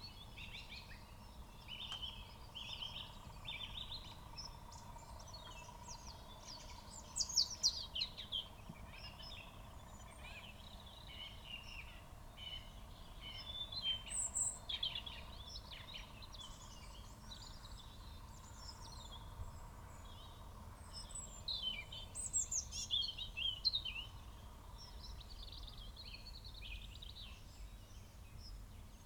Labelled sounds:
European Robin (Erithacus rubecula)
- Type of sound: song